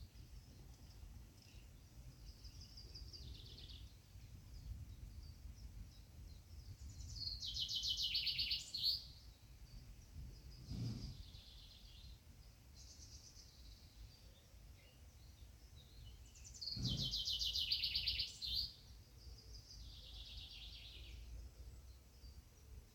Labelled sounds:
Common Chaffinch (Fringilla coelebs)
- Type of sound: song